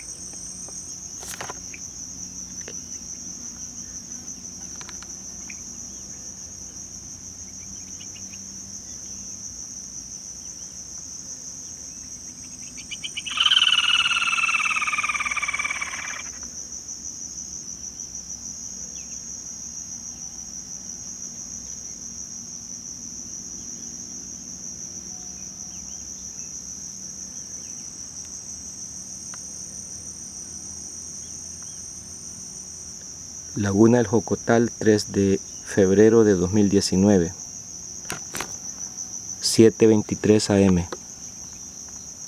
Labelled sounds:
Ruddy Crake (Laterallus ruber)
- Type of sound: song